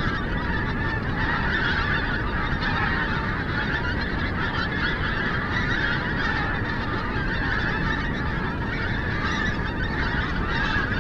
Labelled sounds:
Pink-footed Goose (Anser brachyrhynchus)